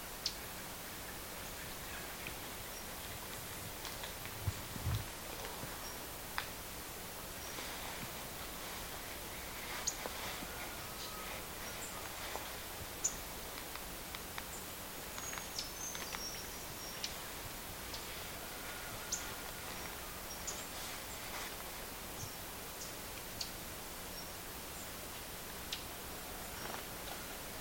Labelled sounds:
Bluish Flowerpiercer (Diglossa caerulescens)
- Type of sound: song